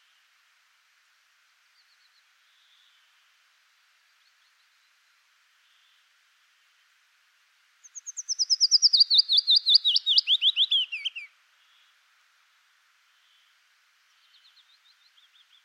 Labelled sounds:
Willow Warbler (Phylloscopus trochilus)
- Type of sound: song